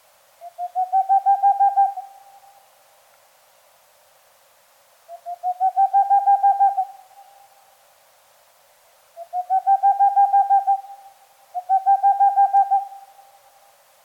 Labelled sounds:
Boreal Owl (Aegolius funereus)
- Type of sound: song